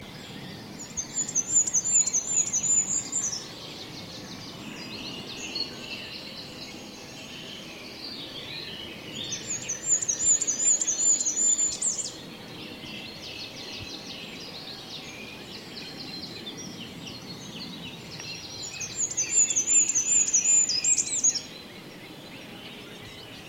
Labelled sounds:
Goldcrest (Regulus regulus)
- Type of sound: song
- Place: Kotten, Winterswijk, Gelderland, Netherlands
- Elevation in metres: 40
- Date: 2017-04-16 08:00